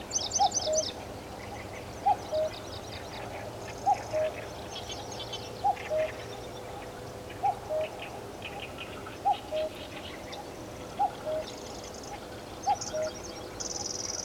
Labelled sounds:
Pallas's Grasshopper Warbler (Helopsaltes certhiola)
- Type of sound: song